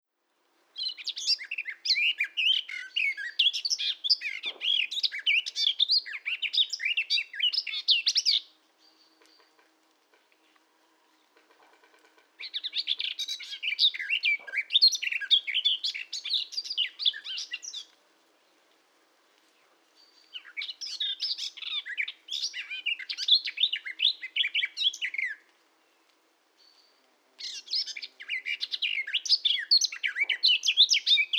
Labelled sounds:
Garden Warbler (Sylvia borin)
- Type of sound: song
- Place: Kvissmaren, Örebro Närke, Sweden
- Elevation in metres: 30
- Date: 2018-05-19 09:16